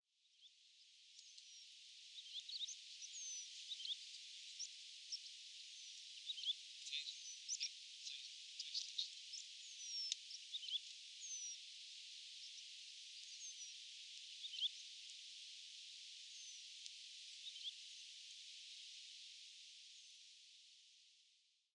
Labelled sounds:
Eurasian Penduline Tit (Remiz pendulinus)
- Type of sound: flight call
- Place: Westenschouwen, Schouwen-Duiveland, Zeeland, Netherlands
- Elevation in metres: 10
- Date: 2023-09-30 11:09